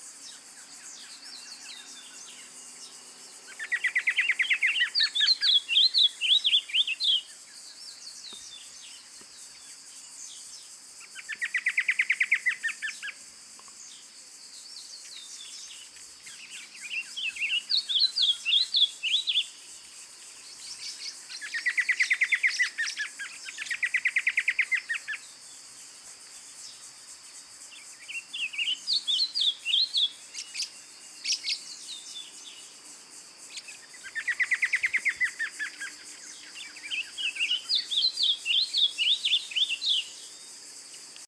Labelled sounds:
Large-billed Antwren (Herpsilochmus longirostris)
- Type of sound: song